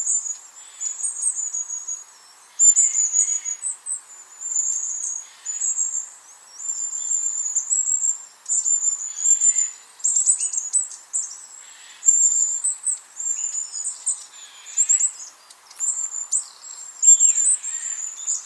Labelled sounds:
Long-tailed Tit (Aegithalos caudatus)
- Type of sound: flight call